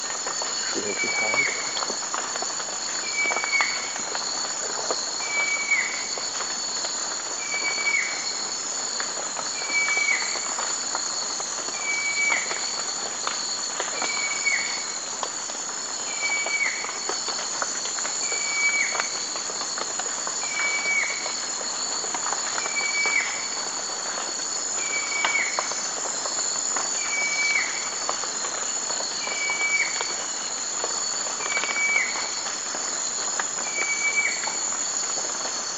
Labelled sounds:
Rufous-crowned Antpitta (Pittasoma rufopileatum)
- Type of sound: song
- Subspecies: rufopileatum
- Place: Ecuador Playa de Oro, Esmeraldas, Ecuador
- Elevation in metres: 300
- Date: 2011-07-25 6:45